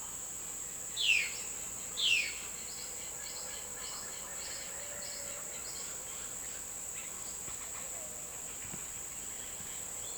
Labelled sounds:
Violaceous Jay (Cyanocorax violaceus)
- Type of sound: call
- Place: Finca La Bretaña, Vereda Guaracuara, San Luis de Palenque, Casanare, Colombia
- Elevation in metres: 190
- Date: 2012-07-08 11:00